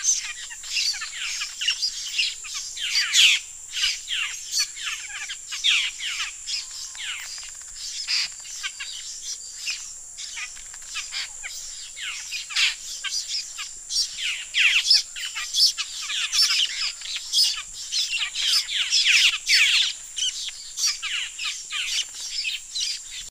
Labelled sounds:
Metallic Starling (Aplonis metallica)
- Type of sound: call